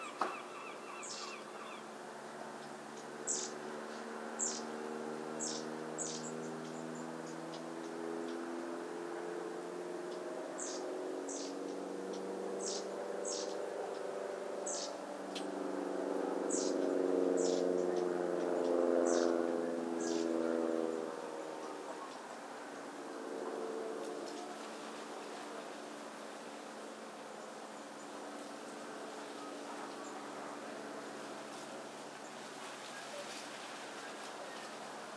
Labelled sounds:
Long-tailed Tit (Aegithalos caudatus)
- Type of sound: call